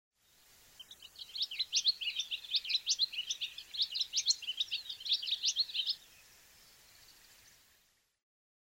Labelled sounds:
Barn Swallow (Hirundo rustica)
- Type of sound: song
- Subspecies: erythrogaster
- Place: Laguna La Gallareta (Puente a 6 km al SW de Saladillo), Saladillo, Buenos Aires, Argentina
- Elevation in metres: 2
- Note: Bird in flight